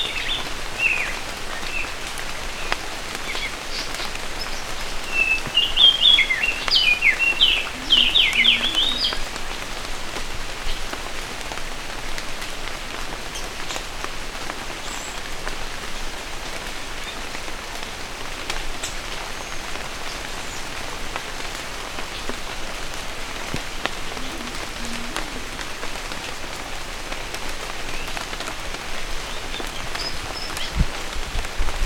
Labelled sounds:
White-chinned Myzomela (Myzomela albigula)
- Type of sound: song